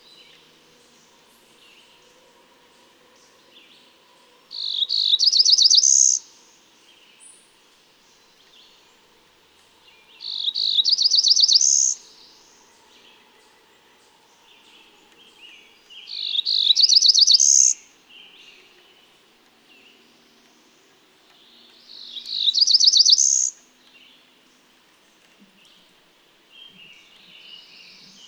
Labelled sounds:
Cerulean Warbler (Setophaga cerulea)
- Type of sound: song